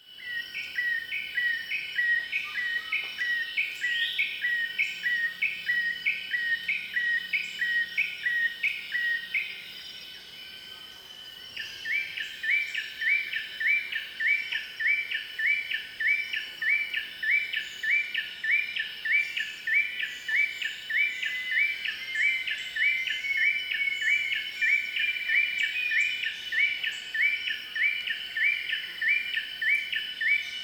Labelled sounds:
Rufous-tailed Tailorbird (Orthotomus sericeus)
- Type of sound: song
- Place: Kubah National Park, waterfall trail, Sarawak, Malaysia
- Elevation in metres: 340
- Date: 2014-05-24 07:30
- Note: Two different song phrases